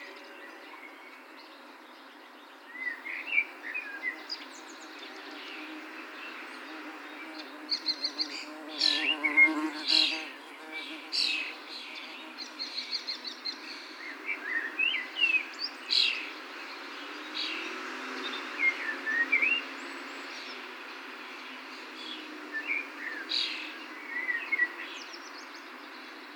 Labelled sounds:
Common Blackbird (Turdus merula)